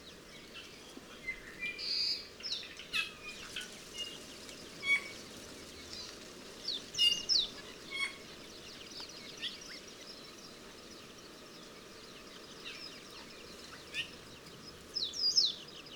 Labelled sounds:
Apapane (Himatione sanguinea)
- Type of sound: song, subsong
- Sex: male
- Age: adult
- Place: Hilo, Hawaii County, Hawaii, United States
- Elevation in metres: 1900
- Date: 2023-01-13 09:40
- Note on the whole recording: Field recording bird was actively singing from canopy